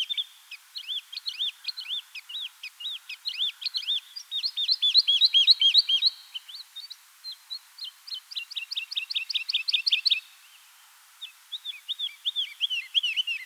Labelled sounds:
Woodlark (Lullula arborea)
- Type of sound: song